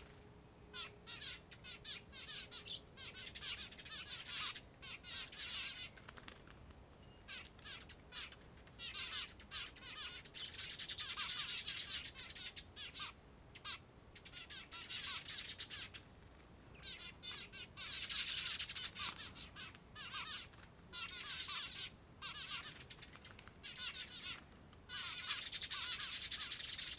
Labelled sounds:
Eurasian Tree Sparrow (Passer montanus)